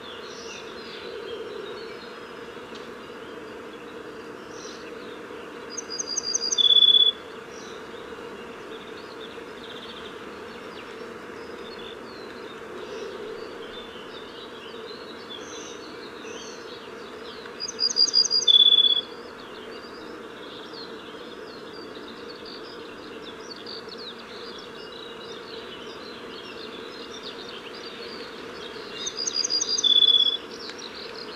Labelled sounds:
Ortolan Bunting (Emberiza hortulana)
- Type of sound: song